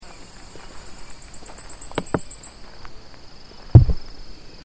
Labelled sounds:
Fawn-breasted Tanager (Pipraeidea melanonota)
- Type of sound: call
- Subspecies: melanonota
- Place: A 2 km al W de El Monolito, límite del PN Calilegua, Jujuy, Argentina
- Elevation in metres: 1800
- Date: 2013-01-29 11:00